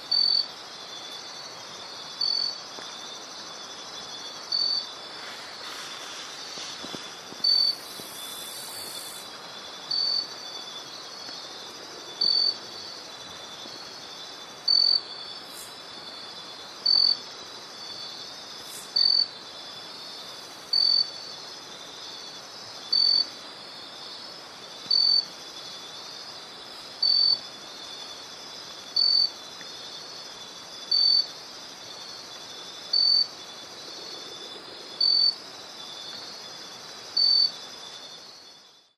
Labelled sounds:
Band-bellied Owl (Pulsatrix melanota)
- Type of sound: song